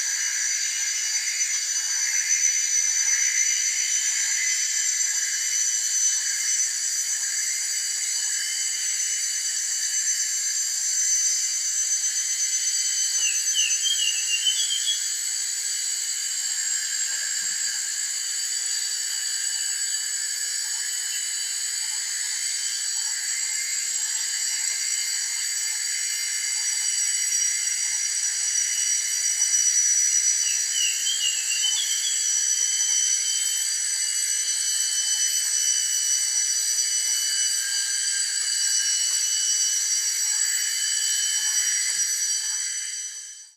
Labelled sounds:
Pale Blue Flycatcher (Cyornis unicolor)